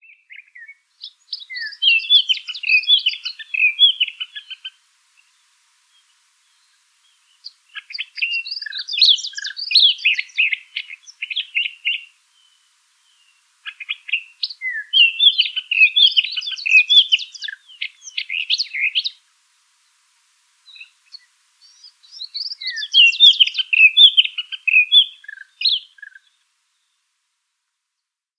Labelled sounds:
White-throated Robin-Chat (Cossypha humeralis)
- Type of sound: song
- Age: adult
- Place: City of Matlosana, Southern DC, North West, South Africa
- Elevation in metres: 1400
- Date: 2020-08-01 06:30
- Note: Calling from top of thorn tree. Wind noise reduced